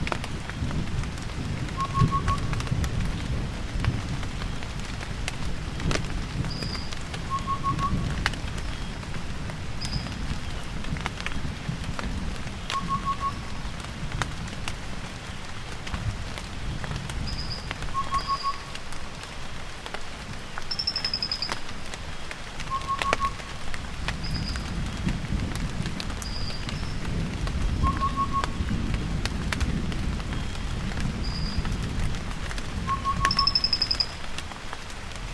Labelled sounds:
Willard's Sooty Boubou (Laniarius willardi)
- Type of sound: song